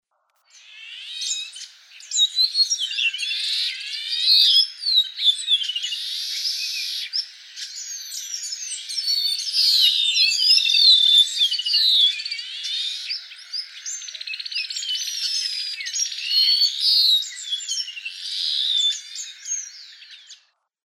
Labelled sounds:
Yellow-hooded Blackbird (Chrysomus icterocephalus)
- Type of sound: song
- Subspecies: bogotensis
- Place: Humedal Laguna del Neuta, Soacha, Cundinamarca, Colombia
- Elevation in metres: 2600
- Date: 2003-05-25
- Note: 10+ birds